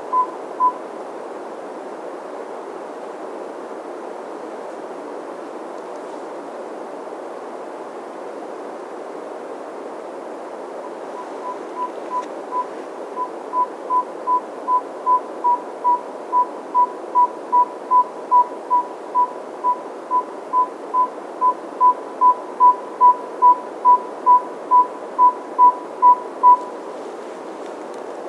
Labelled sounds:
Northern Saw-whet Owl (Aegolius acadicus)
- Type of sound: song